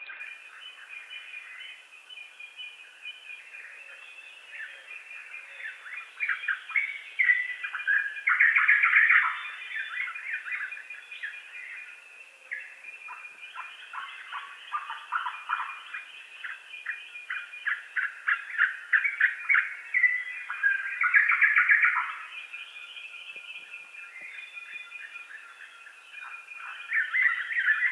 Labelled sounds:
Western Nicator (Nicator chloris)
- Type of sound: song
- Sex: male
- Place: Gola Rainforest NP, Sierra Leone
- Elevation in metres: 280
- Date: 2023-02-03 07:13